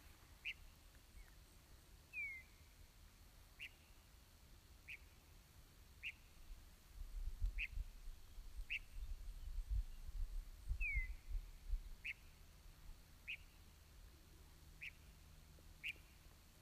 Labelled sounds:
Western Meadowlark (Sturnella neglecta)
- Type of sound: call